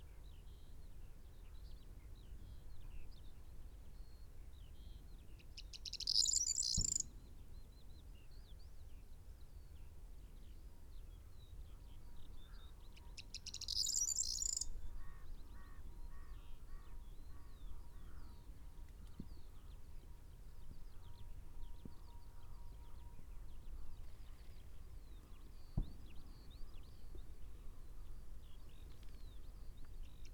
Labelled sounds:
Corn Bunting (Emberiza calandra)
- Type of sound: song